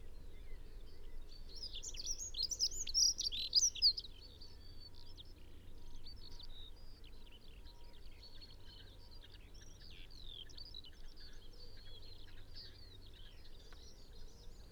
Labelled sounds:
Dunnock (Prunella modularis)
- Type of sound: song
- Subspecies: occidentalis
- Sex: male
- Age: adult
- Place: Ryedale District (near Helperthorpe), North Yorkshire, England, United Kingdom
- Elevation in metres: 90
- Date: 2022-04-11 07:22